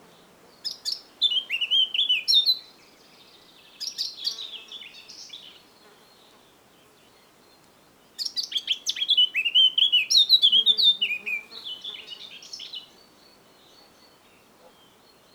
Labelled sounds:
Eurasian Blackcap (Sylvia atricapilla)
- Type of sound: song